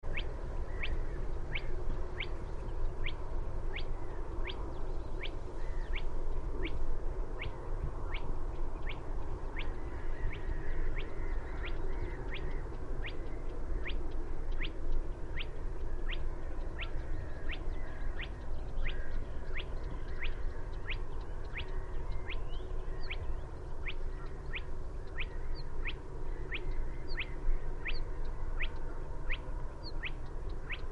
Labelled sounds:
Spotted Crake (Porzana porzana)
- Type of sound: song
- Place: Uppsala, Uppsala län, Sweden
- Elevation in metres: 20
- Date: 2015-06-21 23:20